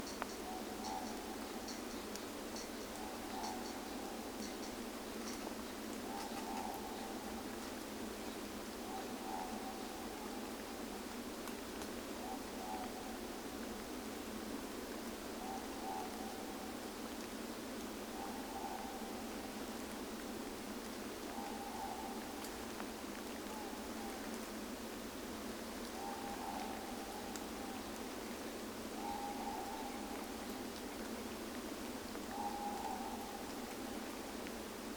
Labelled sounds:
Morepork (Ninox novaeseelandiae)
- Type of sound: song
- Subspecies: novaeseelandiae
- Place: Bullock Creek Road, Paparoa National Park, Buller District, West Coast, New Zealand
- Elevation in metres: 90
- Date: 2014-01-04 18:00